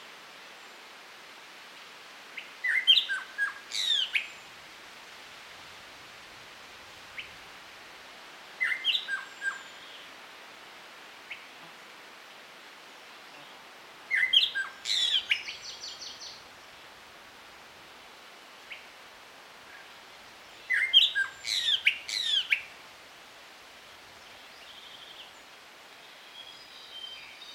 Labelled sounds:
Blue Mockingbird (Melanotis caerulescens)
- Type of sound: song